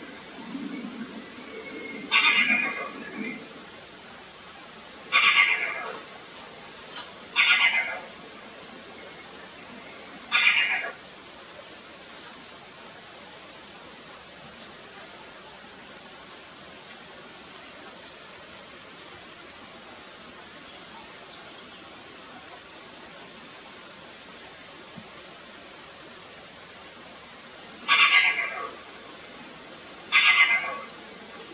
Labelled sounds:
Red-bearded Bee-eater (Nyctyornis amictus)
- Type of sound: call